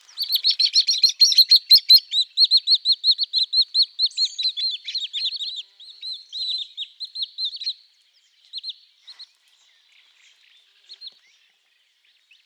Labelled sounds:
Wood Sandpiper (Tringa glareola)
- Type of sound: flight call
- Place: Rogliano, Haute-Corse, Corse, France
- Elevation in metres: 0
- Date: 2019-04-16 07:00